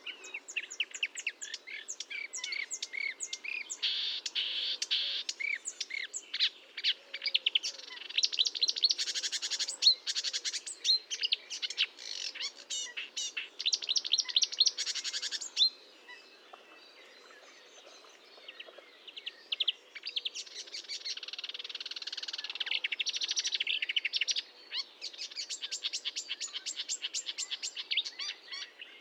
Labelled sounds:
Marsh Warbler (Acrocephalus palustris)
- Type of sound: song